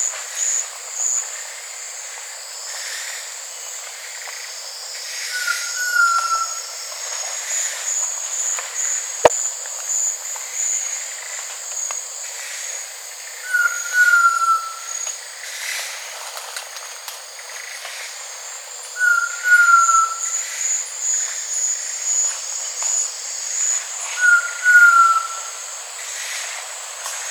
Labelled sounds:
Ochre-striped Antpitta (Grallaria dignissima)
- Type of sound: song